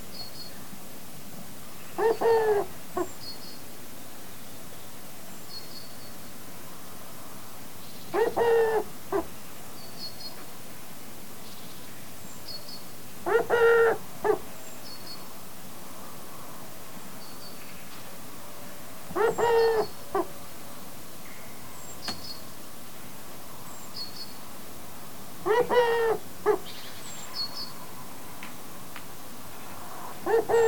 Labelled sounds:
Eurasian Collared Dove (Streptopelia decaocto)
- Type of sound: call